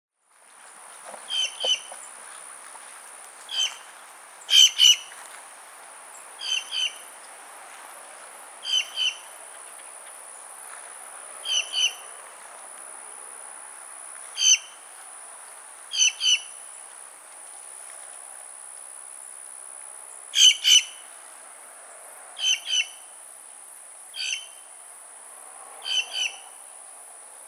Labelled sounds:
Green Jay (Cyanocorax luxuosus)
- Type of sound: call
- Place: Edinburg, Hidalgo, Texas, United States
- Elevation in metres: 20
- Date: 2016-12-26 15:30
- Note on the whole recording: Various natural vocalizations from a pair as they departed from a bird feeding station in South Texas brush dominated by Prosopis